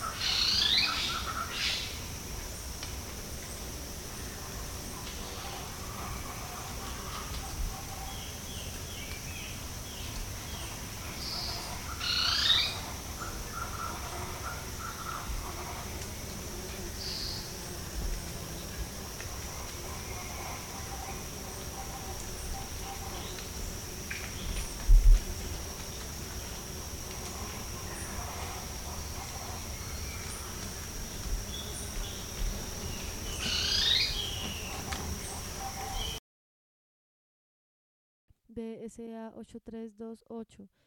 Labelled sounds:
Black-tailed Myiobius (Myiobius atricaudus)